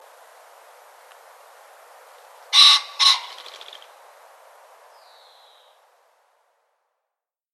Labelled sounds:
Common Pheasant (Phasianus colchicus)
- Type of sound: song
- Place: Son Real (Mallorca), Spain
- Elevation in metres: 10
- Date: 2017-03-14 08:00